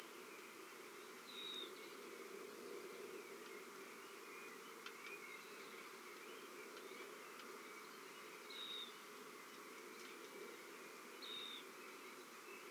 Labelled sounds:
Dunlin (Calidris alpina)
- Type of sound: nocturnal flight call
- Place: Arrondissement du Mans (near Le Mans), Sarthe, Pays de la Loire, France
- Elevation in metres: 100
- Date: 2024-03-12 06:17